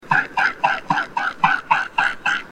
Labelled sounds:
Mute Swan (Cygnus olor)
- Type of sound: flight call
- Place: Trzebicz, Lubuskie Voivodeship, Poland
- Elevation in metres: 20
- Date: 2014-04-06 15:00
- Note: habitat: meadows in river valley